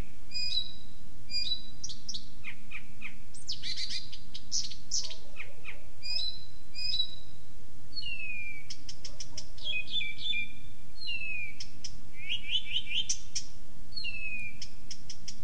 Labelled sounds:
Blyth's Reed Warbler (Acrocephalus dumetorum)
- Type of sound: song